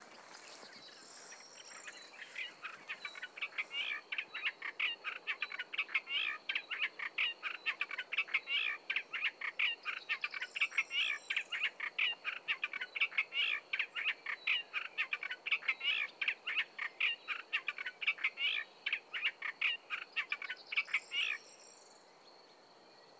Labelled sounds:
Olive-tree Warbler (Hippolais olivetorum)
- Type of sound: song
- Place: Primorsko North, Bulgaria
- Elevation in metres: 90
- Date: 2022-05-11 19:25
- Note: Likely disturbed by approach, started singing. Second bird this evening. First is in XC743516. More than 400 m appart